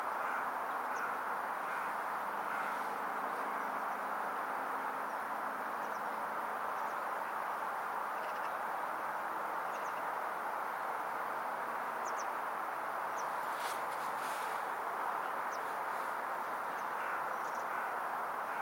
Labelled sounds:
Grey Wagtail (Motacilla cinerea)
- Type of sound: flight call
- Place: Arnhem, Arnhem, Gelderland, Netherlands
- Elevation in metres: 10
- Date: 2015-10-05 08:22